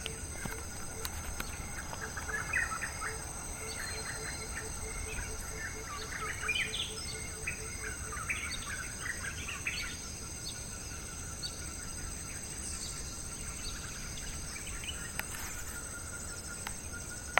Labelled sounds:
Little Greenbul (Eurillas virens)
- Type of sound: song
- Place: Road to Pico Basile Malabo, Equatorial Guinea
- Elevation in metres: 300
- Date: 2016-10-26 06:30
- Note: Liquid song ..all birds down and out of view just before heavy rain !